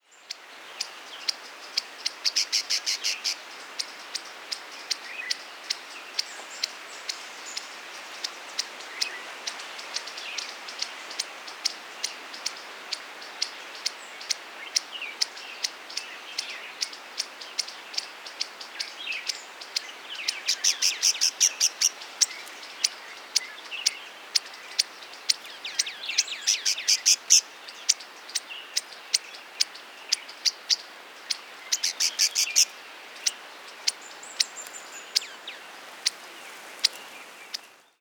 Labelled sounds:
Mauritius Fody (Foudia rubra)
- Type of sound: call
- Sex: female
- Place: Alexandra Falls, Black River Gorges National Park, Savanne District, Mauritius
- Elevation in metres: 650
- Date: 2017-10-04 17:05
- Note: Female. Another female and a male (tia-tia-tia-tia) in the background